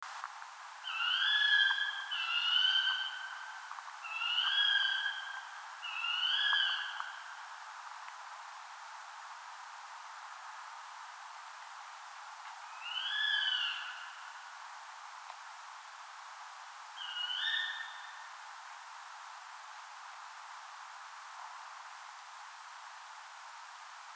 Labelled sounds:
Tawny Owl (Strix aluco)
- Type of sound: call
- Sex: female
- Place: Augsburg, Siebenbrunn-Süd north, Germany
- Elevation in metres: 500
- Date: 2016-09-11 02:00